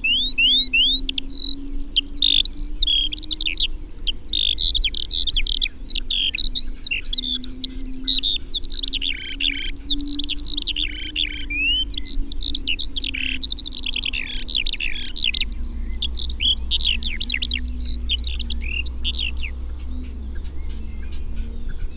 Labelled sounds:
Eurasian Skylark (Alauda arvensis)
- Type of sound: song